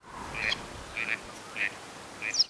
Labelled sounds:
Gadwall (Mareca strepera)
- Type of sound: call
- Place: Altura, Castro Marim, Faro, Portugal
- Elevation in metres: 30
- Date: 2019-11-13 17:09